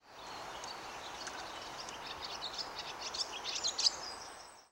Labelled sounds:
Barn Swallow (Hirundo rustica)
- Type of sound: Flight song
- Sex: female, male
- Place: Pinhal da Gelfa (near Vila Praia de Âncora), Caminha, Viana do Castelo, Portugal
- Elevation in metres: 10
- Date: 2024-04-25 10:34